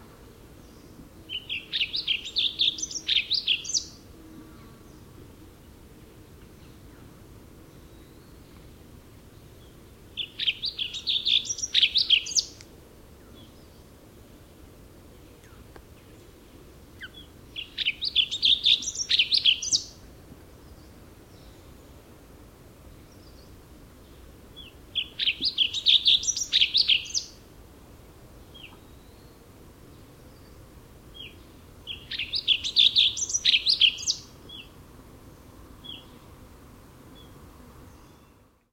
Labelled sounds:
Orange-bellied Leafbird (Chloropsis hardwickii)
- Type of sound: song